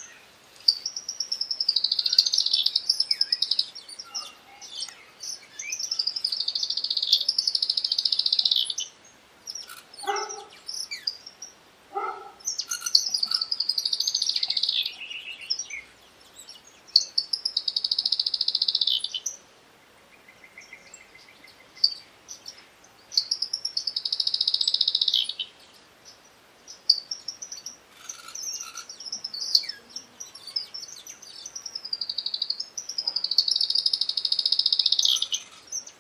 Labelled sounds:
Fork-tailed Flycatcher (Tyrannus savana)
- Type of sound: song